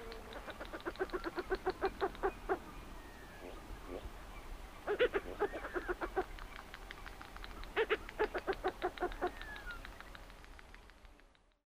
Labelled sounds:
Black-headed Duck (Heteronetta atricapilla)
- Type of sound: Song